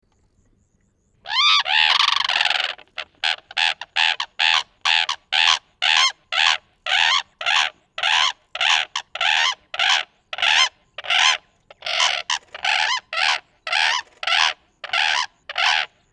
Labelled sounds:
Brolga (Antigone rubicunda)
- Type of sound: call
- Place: Cunnamulla - Eulo Road, Queensland, Australia
- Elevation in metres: 180
- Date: 2016-01-07 14:30
- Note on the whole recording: natural vocalization; display from a pair of birds in a partially flooded open area near extensive mulga woodland